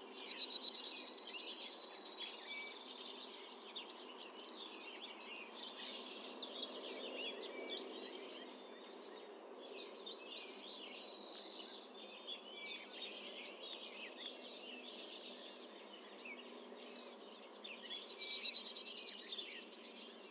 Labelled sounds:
Prairie Warbler (Setophaga discolor)
- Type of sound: song